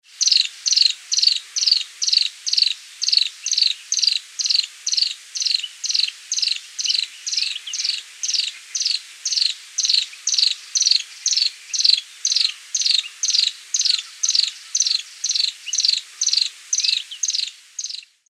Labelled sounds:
Thorn-tailed Rayadito (Aphrastura spinicauda)
- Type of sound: song
- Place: PN Lago Puelo, Chubut, Argentina